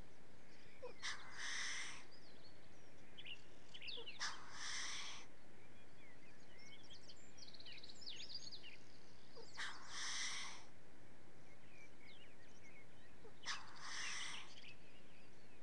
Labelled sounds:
Black Grouse (Lyrurus tetrix)
- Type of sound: call